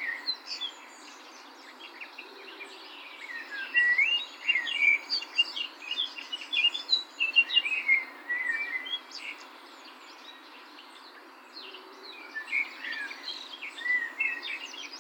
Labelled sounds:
Common Blackbird (Turdus merula)